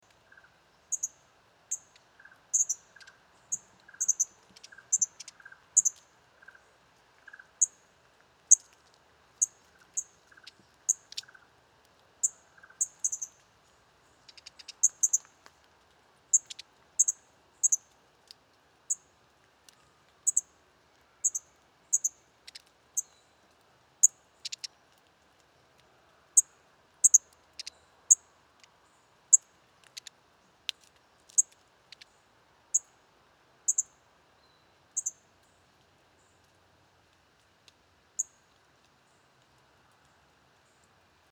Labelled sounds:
Tasmanian Scrubwren (Sericornis humilis)
- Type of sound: call
- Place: Sheffield, Kentish Council, Tasmania, Australia
- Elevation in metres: 340
- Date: 2020-07-02 09:00